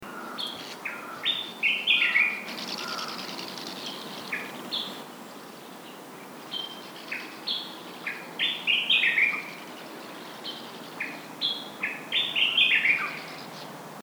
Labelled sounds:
Sand Martin (Riparia riparia)
- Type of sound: flight call
- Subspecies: ijimae
- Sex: male
- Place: Lake Furen (site 3) Hokkaido, Japan
- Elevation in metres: 20
- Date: 2013-06-23 18:00
- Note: Edge of the sea, along low cliffs, and feeding just above the forest edge